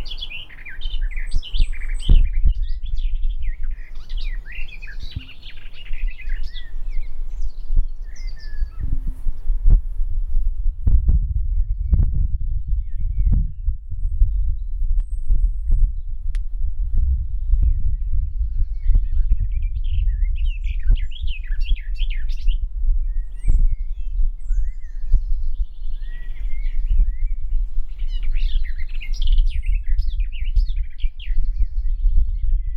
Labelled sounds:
Garden Warbler (Sylvia borin)
- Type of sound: song